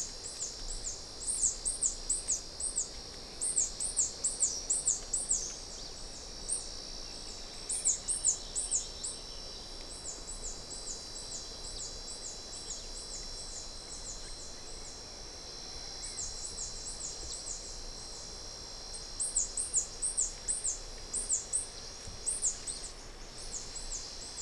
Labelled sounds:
White-chinned Sapphire (Chlorestes cyanus)
- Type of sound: song